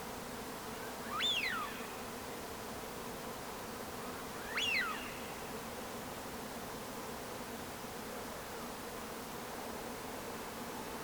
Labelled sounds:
Eurasian Wigeon (Mareca penelope)
- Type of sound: song